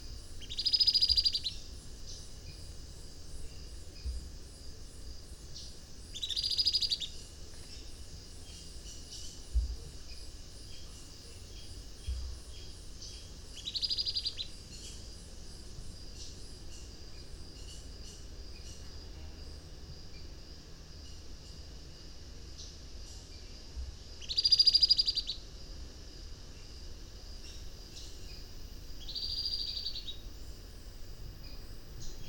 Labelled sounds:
Blue-crowned Manakin (Lepidothrix coronata)
- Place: Asociación Ambiental Finca Cántaros, Costa Rica
- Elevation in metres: 1200
- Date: 2022-04-12 09:30